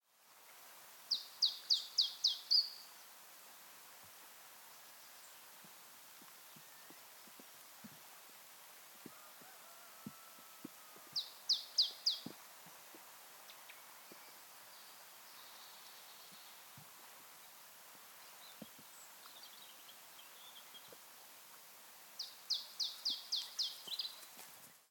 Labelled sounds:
Iberian Chiffchaff (Phylloscopus ibericus)
- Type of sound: song
- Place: Alvega (near Ortiga), Abrantes, Santarém, Portugal
- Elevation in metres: 40
- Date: 2021-02-25 12:30